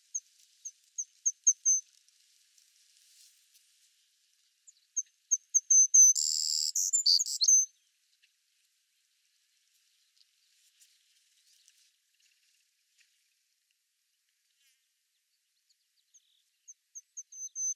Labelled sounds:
Savannah Sparrow (Passerculus sandwichensis)
- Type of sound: song